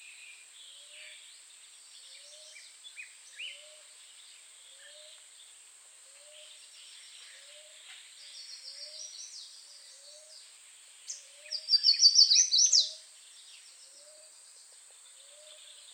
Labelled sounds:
American Yellow Warbler (Setophaga aestiva)
- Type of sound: song